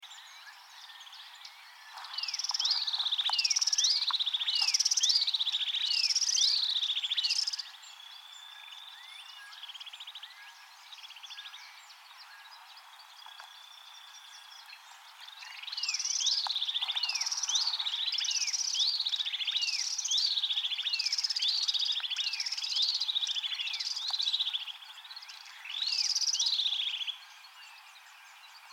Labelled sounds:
Hunter's Cisticola (Cisticola hunteri)
- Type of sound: song
- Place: Castle Forest, Mt Kenya, Kenya
- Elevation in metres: 2000
- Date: 2016-11-10 07:00